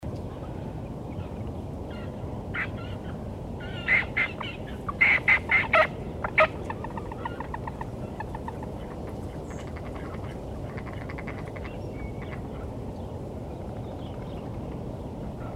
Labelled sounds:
Eurasian Teal (Anas crecca)
- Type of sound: call
- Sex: female
- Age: adult
- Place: Estany d'Ivars-Vilasana, El Pla d'Urgell, Catalunya, Spain
- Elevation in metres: 240
- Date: 2024-01-02 15:00